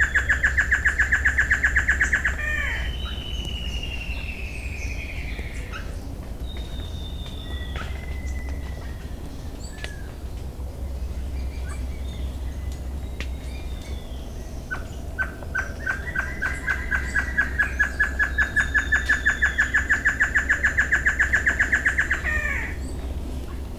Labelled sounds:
Great Antshrike (Taraba major)
- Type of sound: song